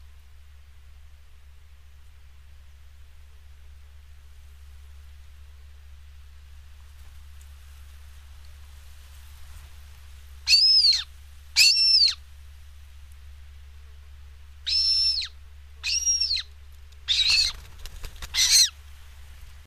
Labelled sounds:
Montagu's Harrier (Circus pygargus)
- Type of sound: call